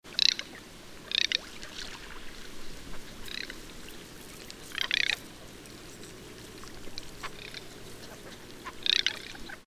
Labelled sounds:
Garganey (Spatula querquedula)
- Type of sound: call
- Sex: female, male
- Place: Nowy Złaków, Łowicz County, Łódź Voivodeship, Poland
- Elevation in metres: 80
- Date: 2014-04-13 17:00
- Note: Female in the background